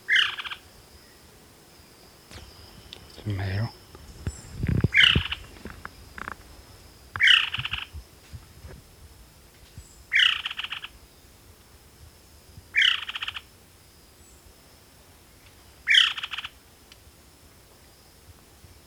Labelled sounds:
Masked Trogon (Trogon personatus)
- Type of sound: call